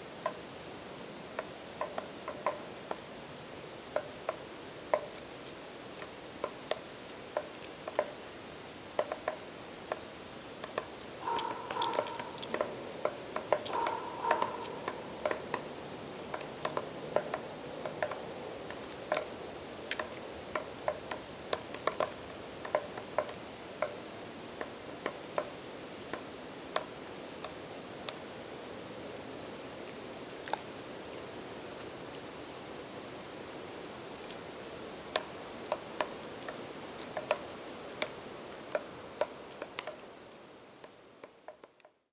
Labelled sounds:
Eurasian Three-toed Woodpecker (Picoides tridactylus)
- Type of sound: wood knocking